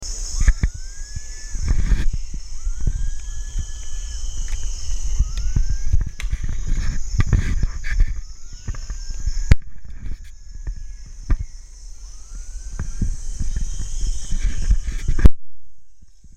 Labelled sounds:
Blue-throated Piping Guan (Pipile cumanensis)
- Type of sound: whistle
- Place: Tarangaro Waorani community, Ecuador
- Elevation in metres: 230
- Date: 2008-09-25 10:05